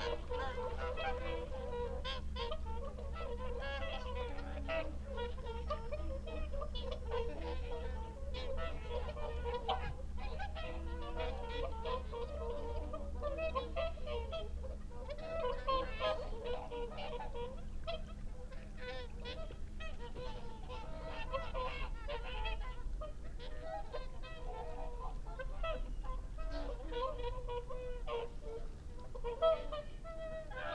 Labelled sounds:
Whooper Swan (Cygnus cygnus)